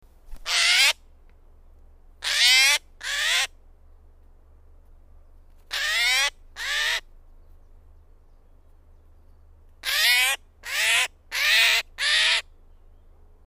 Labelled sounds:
Eurasian Jay (Garrulus glandarius)
- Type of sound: call
- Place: F64 - LEES-ATHAS, Anaque, France
- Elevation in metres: 450
- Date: 2010-06-06